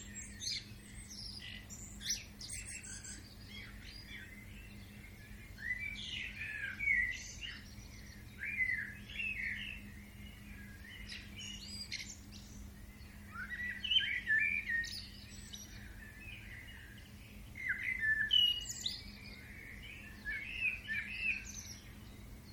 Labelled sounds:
Common Blackbird (Turdus merula)
- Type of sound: song